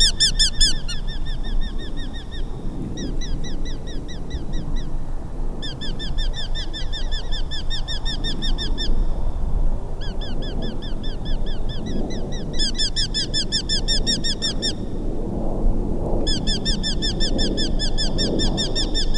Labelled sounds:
Eurasian Hobby (Falco subbuteo)
- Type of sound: begging call